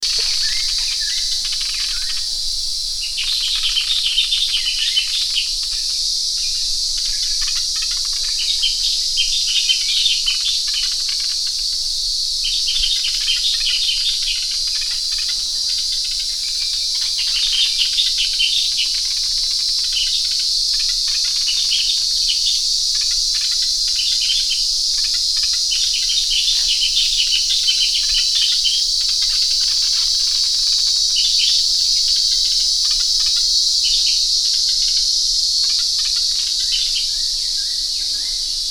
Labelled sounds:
Malagasy Brush Warbler (Nesillas typica)
- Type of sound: song
- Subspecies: obscura
- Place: Antanatsimanaja, Antsiranana Rural, Antsiranana Province, Madagascar
- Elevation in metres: 120
- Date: 2020-12-10 12:15